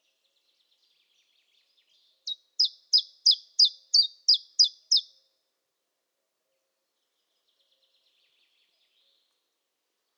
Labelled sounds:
Iberian Chiffchaff (Phylloscopus ibericus)
- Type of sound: song